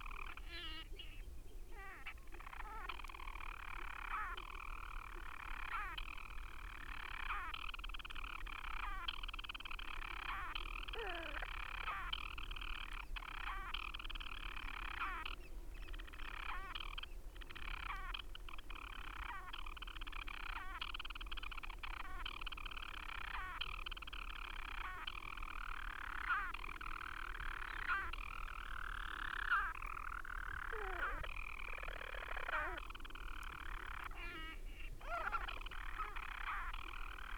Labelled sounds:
European Storm Petrel (Hydrobates pelagicus)
- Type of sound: song